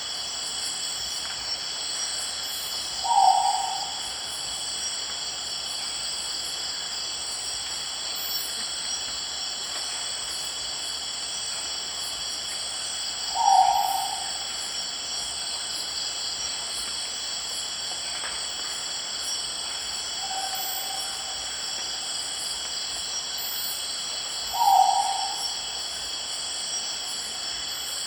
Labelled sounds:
Collared Scops Owl (Otus lettia)
- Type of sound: call